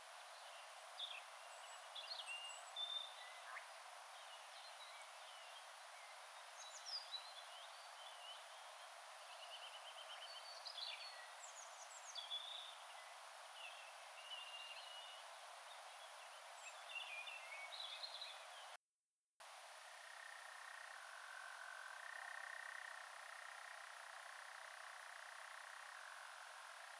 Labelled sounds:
European Nightjar (Caprimulgus europaeus)